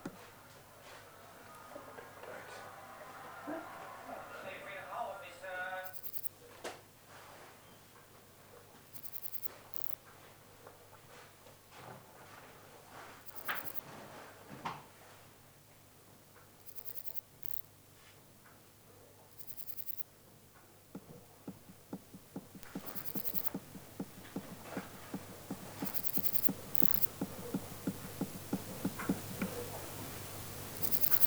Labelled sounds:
Platycleis falx
- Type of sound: calling song
- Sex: male
- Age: adult
- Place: Calabria, Cropani Marina, Acqua di Friso, 2008-08-04 loc3, Italy
- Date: 2008-08-12 22:51
- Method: studio recording